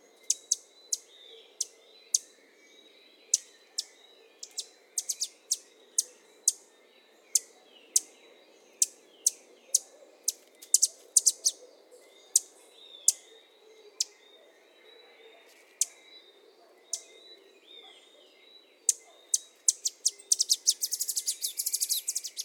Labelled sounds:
St. Lucia Warbler (Setophaga delicata)
- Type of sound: begging call